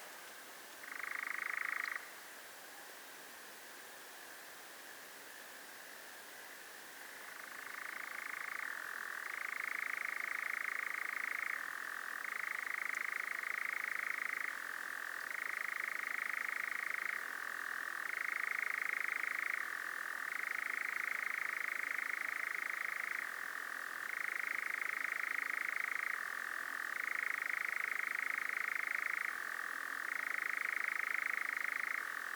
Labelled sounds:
European Nightjar (Caprimulgus europaeus)
- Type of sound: song